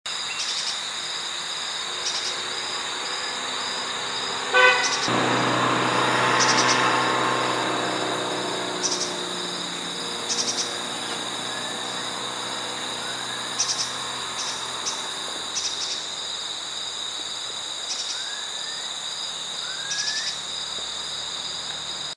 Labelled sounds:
Grey-breasted Spiderhunter (Arachnothera modesta)
- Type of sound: call
- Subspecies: concolor
- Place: Beutong, Kabupaten Nagan Raya, Aceh, Indonesia
- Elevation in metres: 1400
- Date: 2018-07-11 13:30